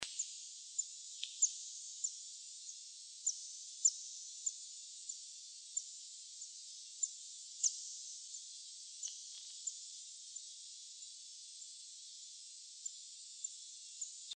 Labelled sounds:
Zitting Cisticola (Cisticola juncidis)
- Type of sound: flight call, song
- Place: Villa Bartolomea, Provincia di Verona, Veneto, Italy
- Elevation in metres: 10
- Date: 2016-05-14 14:30
- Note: Fields of wheat and corn, some tree line and water. Bird was singin on the top of the wheat plants and on the electric line; also It sang during flight